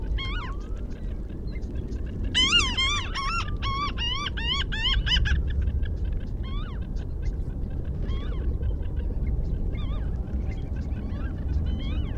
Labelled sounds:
Franklin's Gull (Leucophaeus pipixcan)
- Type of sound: call
- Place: Nabor Carillo, Estado de México, Mexico
- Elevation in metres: 2200
- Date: 2016-04-09 18:00